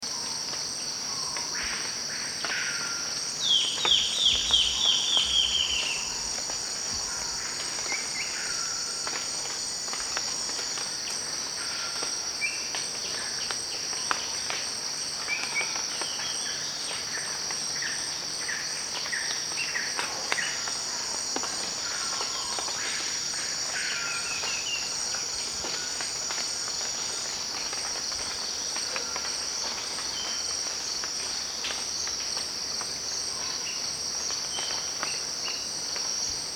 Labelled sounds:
Duida Woodcreeper (Lepidocolaptes duidae)
- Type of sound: song
- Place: Novo Airão, State of Amazonas, Brazil
- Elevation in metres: 70
- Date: 2019-08-08 07:00